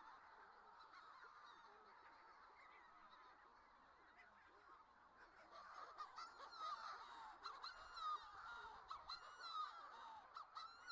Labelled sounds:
Manx Shearwater (Puffinus puffinus)